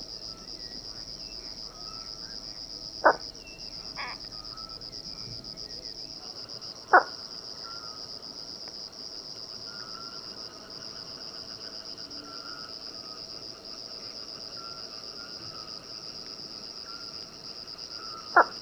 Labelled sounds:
Squacco Heron (Ardeola ralloides)